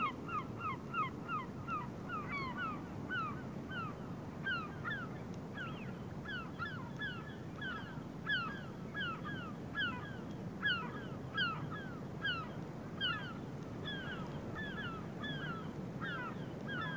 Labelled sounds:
European Herring Gull (Larus argentatus)
- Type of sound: flight call